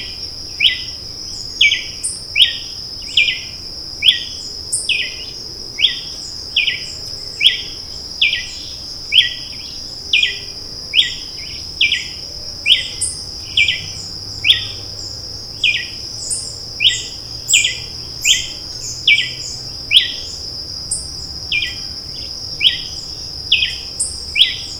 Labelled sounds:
Ruby-crowned Tanager (Tachyphonus coronatus)
- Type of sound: song